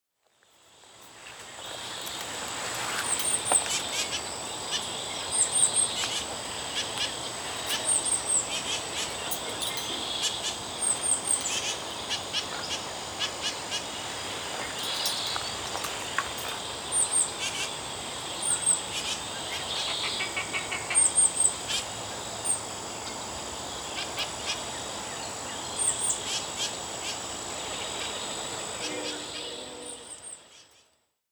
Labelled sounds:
Black-crested Titmouse (Baeolophus atricristatus)
- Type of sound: call
- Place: Santa Ana National Wildlife Refuge, Texas, United States
- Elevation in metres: 30
- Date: 2022-02-20 10:16